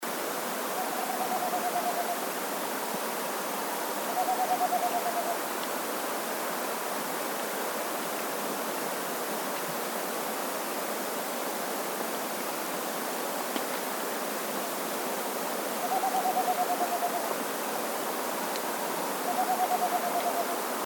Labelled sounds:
White-throated Screech Owl (Megascops albogularis)
- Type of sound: song
- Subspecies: albogularis
- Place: Yanacocha reserve, Pichincha, Ecuador
- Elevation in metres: 3450
- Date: 2001-01-07 05:00